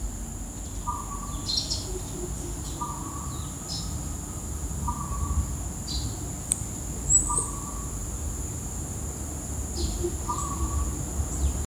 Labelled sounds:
Zebra Dove (Geopelia striata)
- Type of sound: song
- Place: Stapok area of Batu Kawa, Bahagian Kuching, Sarawak, Malaysia
- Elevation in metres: 20
- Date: 2018-11-30 06:56